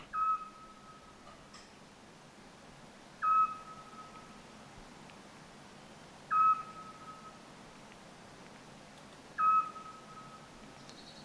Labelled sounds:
Eurasian Scops Owl (Otus scops)
- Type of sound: song
- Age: adult
- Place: Chalon-sur-Saône, Saône-et-Loire, Bourgogne-Franche-Comté, France
- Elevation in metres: 170
- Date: 2020-05-03 22:00